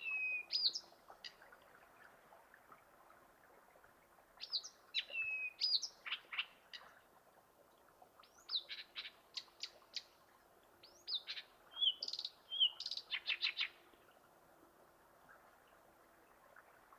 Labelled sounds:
Blyth's Reed Warbler (Acrocephalus dumetorum)
- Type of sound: song